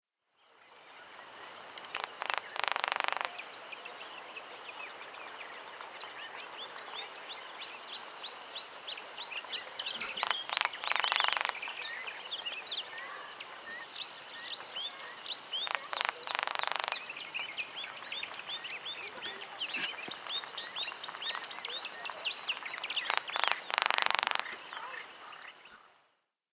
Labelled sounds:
Flappet Lark (Mirafra rufocinnamomea)
- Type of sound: wing sounds
- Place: Kavirondo Escarpment, Kenya
- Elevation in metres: 1300
- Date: 2012-02-18 18:30